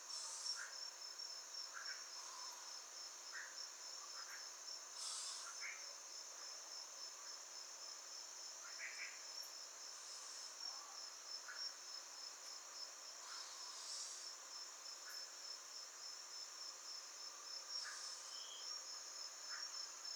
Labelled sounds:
Brown Fish Owl (Ketupa zeylonensis)
- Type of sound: begging call